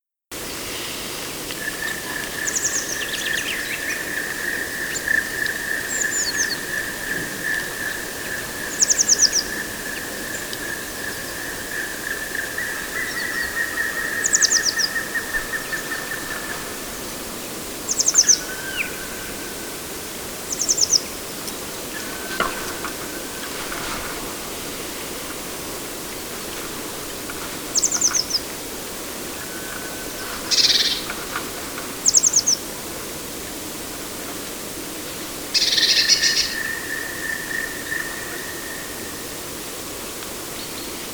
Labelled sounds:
European Green Woodpecker (Picus viridis)
- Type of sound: song